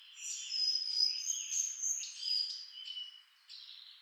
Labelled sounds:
Collared Flycatcher (Ficedula albicollis)
- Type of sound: song
- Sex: male
- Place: Offenbach (near Frankfurt am Main), Darmstadt, Hessen, Germany
- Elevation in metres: 160
- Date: 2021-05-24 21:00